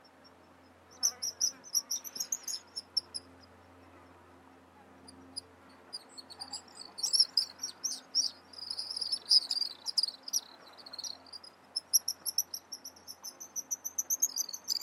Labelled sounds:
Little Swift (Apus affinis)
- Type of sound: flight call
- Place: Aberdeen Plain, Western District, Eastern Cape, South Africa
- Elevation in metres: 900
- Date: 2018-10-18 10:00